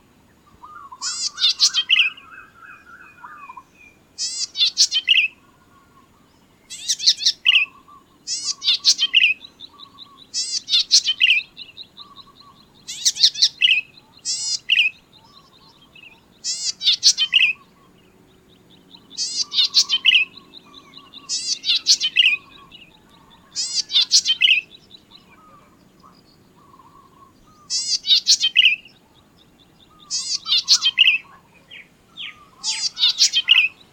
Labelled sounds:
Golden-headed Cisticola (Cisticola exilis)
- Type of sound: song
- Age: adult
- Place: Tambon Bang Phra, Amphoe Si Racha, Chang Wat Chon Buri, Thailand
- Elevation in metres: 60
- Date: 2020-05-09 08:00